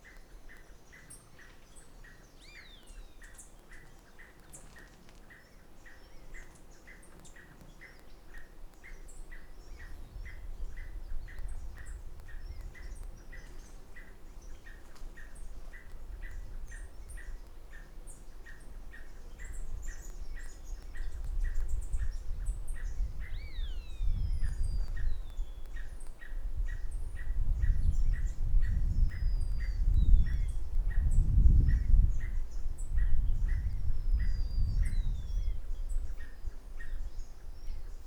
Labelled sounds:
Blackish Tapaculo (Scytalopus latrans)